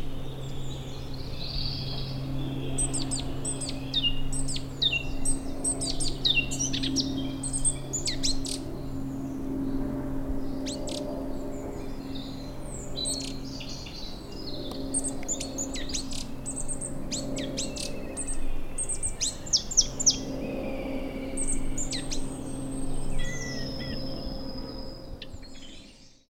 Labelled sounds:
Eurasian Blackcap (Sylvia atricapilla)
- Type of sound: subsong